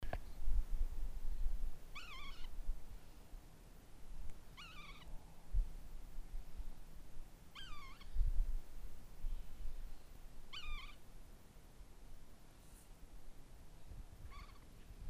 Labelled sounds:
Red-naped Sapsucker (Sphyrapicus nuchalis)
- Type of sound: call
- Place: Hunter Canyon, Cochise County, Arizona, United States
- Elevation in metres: 1900
- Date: 2016-12-25 12:00